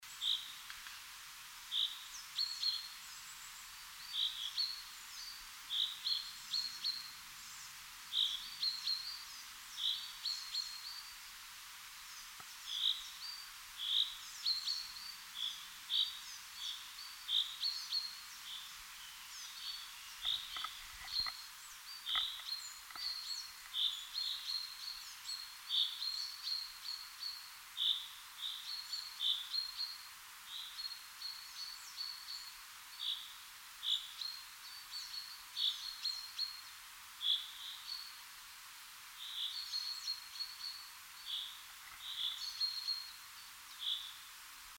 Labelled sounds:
Common Chaffinch (Fringilla coelebs)
- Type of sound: call
- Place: Tatzelwurm trail, Oberbayern, Bayern, Germany
- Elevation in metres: 800
- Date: 2017-05-18 09:00
- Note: Can't identify the "Prrrree"on top of the Blackbird. Editing: High-pass filter, cutoff frequency 1kHz, some amplification. Equipment: Olympus WS-822 digital recorder with Audio-technica ATR 6550 shotgun